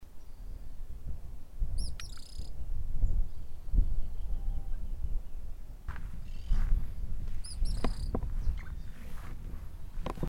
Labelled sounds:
Straneck's Tyrannulet (Serpophaga griseicapilla)
- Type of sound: song
- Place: Estancia El Estero, Alejandra, Ruta 1, Santa Fe, Argentina
- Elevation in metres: 50
- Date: 2011-08-09 15:00